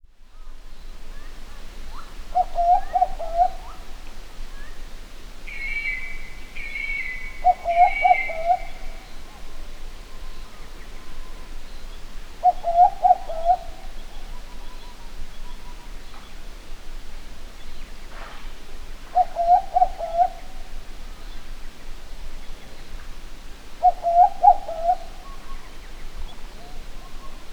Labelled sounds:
Bar-shouldered Dove (Geopelia humeralis)
- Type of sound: song
- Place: Judbarra / Gregory National Park (near Gregory), Victoria - Daly Shire, Northern Territory, Australia
- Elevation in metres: 50
- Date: 2014-07-14 17:00